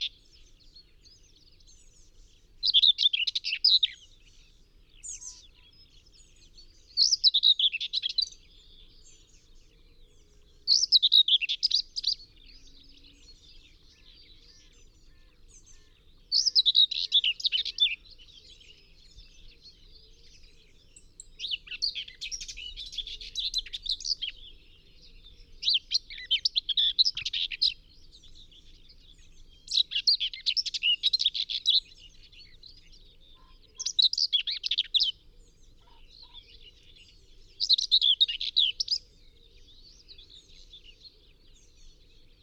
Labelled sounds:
Common Whitethroat (Curruca communis)
- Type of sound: song